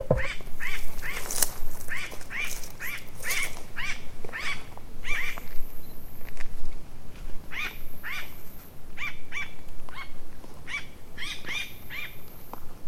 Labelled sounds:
Northern Mountain Cacique (Cacicus leucoramphus)
- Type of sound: call, song
- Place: AICA La Patasola, Vereda Boquía, Salento, Quindio, Colombia
- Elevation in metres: 2300
- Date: 2012-07-22 14:30
- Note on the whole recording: Ref OHM100U. Rewritten to XC128609. A Group of five birds two in Pinus plantation. 10-40m to Mic. Montane Forest